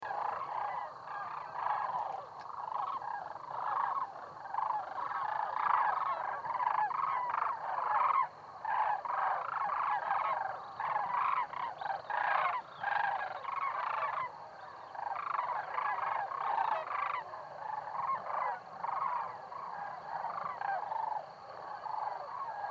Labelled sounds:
Sandhill Crane (Antigone canadensis)
- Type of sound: call, flight call
- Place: Whitewater Draw WA, near McNeal, Cochise Co, Arizona, United States
- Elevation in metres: 1200
- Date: 2020-03-14 18:58